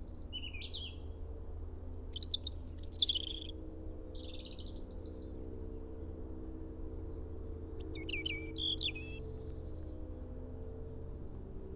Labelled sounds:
European Robin (Erithacus rubecula)
- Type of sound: song